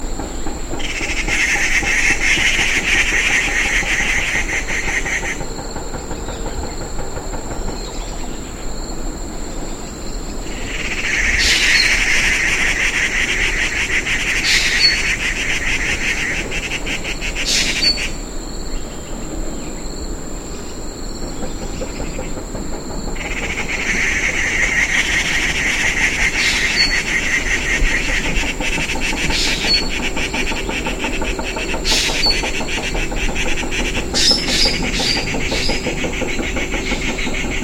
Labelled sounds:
Grey Treepie (Dendrocitta formosae)
- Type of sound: alarm call
- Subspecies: sinica
- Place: Guangdong province, Nan Kun Shan, China
- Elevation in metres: 550
- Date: 2011-07-03